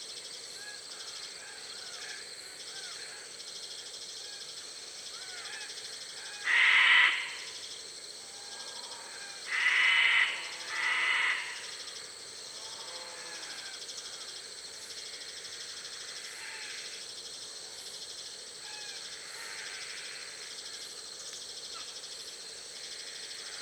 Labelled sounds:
Sulphur-crested Cockatoo (Cacatua galerita)
- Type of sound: call